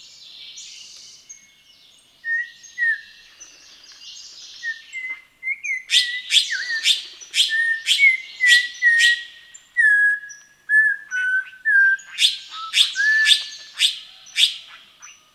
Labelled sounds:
Audubon's Oriole (Icterus graduacauda)
- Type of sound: song